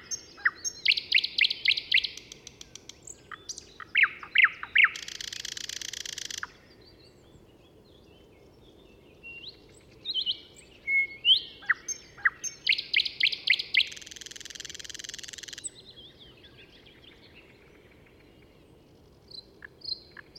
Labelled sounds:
Thrush Nightingale (Luscinia luscinia)
- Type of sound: song